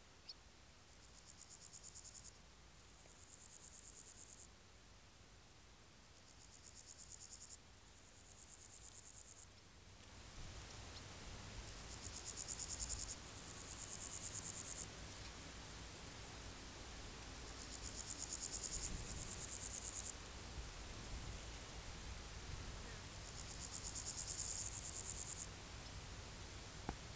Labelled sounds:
Meadow Grasshopper (Pseudochorthippus parallelus)